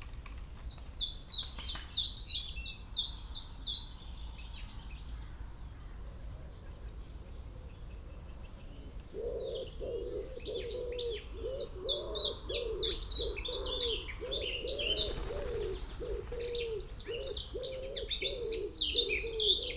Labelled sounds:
Common Chiffchaff (Phylloscopus collybita)
- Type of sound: song